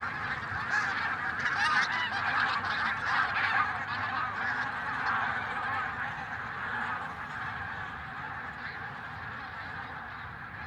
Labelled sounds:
Tundra Bean Goose (Anser serrirostris)
- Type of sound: flight call
- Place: Trebur-Geinsheim Eichhof (near Trebur), Darmstadt, Hessen, Germany
- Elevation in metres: 80
- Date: 2022-11-13 10:00
- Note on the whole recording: Große Ansammlung von Tundrasaagtänsen und einigen Blässgänsen auf einem Feld, bei Aufnahme aufgeflogen